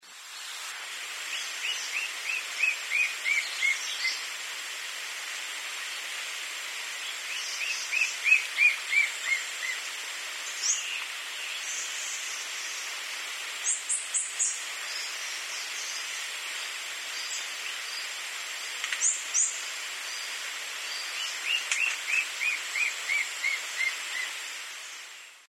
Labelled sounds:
White-flanked Antwren (Myrmotherula axillaris)
- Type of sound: song
- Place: Las Delicias, Nicaragua
- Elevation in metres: 0